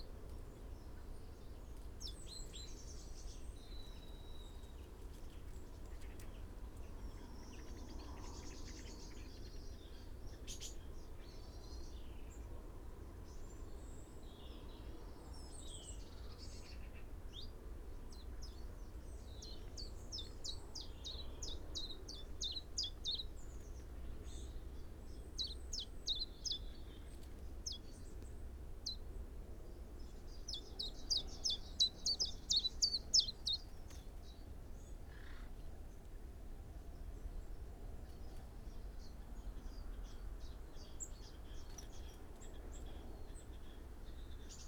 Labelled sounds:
Common Chiffchaff (Phylloscopus collybita)